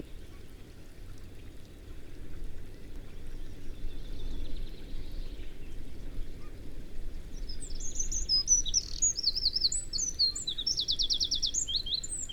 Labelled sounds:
Eurasian Wren (Troglodytes troglodytes)
- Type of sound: song